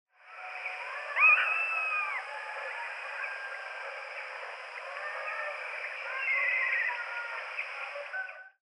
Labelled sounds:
Yellow-billed Kite (Milvus aegyptius)